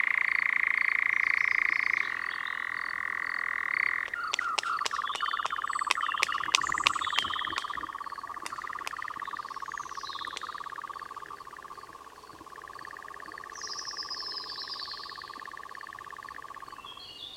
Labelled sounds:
European Nightjar (Caprimulgus europaeus)
- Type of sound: song
- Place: Jullouville, Manche, Normandie, France
- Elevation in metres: 100
- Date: 2022-06-15 23:00